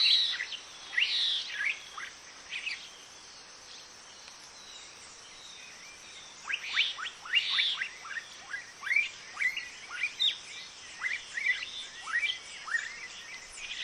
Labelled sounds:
Black-capped Donacobius (Donacobius atricapilla)
- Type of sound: song